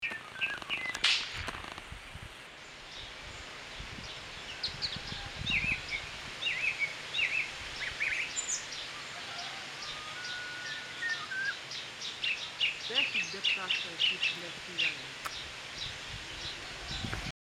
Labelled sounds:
Song Thrush (Turdus philomelos)
- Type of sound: song
- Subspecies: philomelos
- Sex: male
- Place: Toky, Pidvolochys'kyi district, Ternopil's'ka oblast, Ukraine
- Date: 2016-05-21 12:01